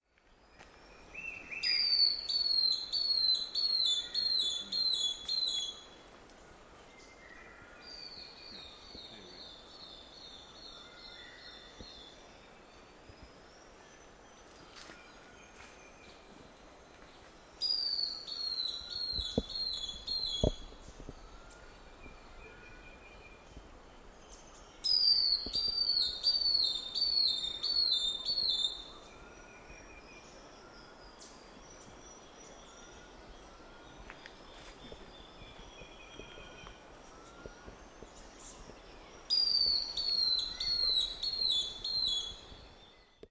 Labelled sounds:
Long-tailed Broadbill (Psarisomus dalhousiae)
- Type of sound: call
- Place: Below Bompu Camp Eagles Nest at 1600 m, India
- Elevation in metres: 1600
- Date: 2015-04-03 16:00
- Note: Several birds in a mixed species flock above Sessni. Calling frequently